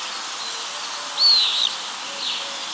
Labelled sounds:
Pallid Swift (Apus pallidus)
- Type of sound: flight call
- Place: Port-Vendres, Pyrénées-Orientales, Occitanie, France
- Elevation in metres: 50
- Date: 2018-05-20 06:30